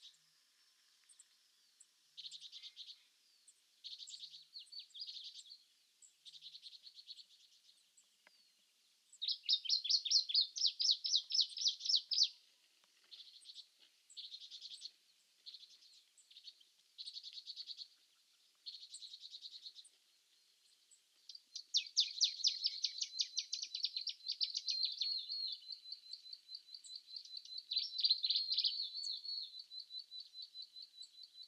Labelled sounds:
Dusky Warbler (Phylloscopus fuscatus)
- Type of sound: song